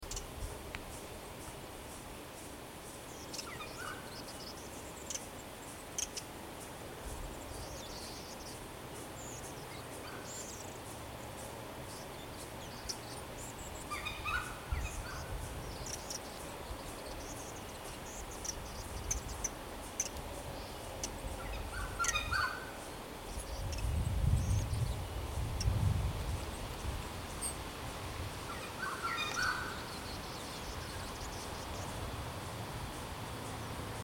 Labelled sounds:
Variegated Fairywren (Malurus lamberti)
- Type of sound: song
- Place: Murrays Beach, City of Lake Macquarie, New South Wales, Australia
- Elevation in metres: 70
- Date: 2021-12-23 08:00